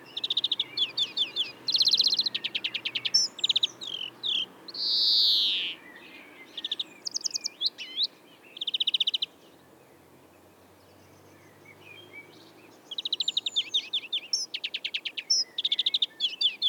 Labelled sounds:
European Greenfinch (Chloris chloris)
- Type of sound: song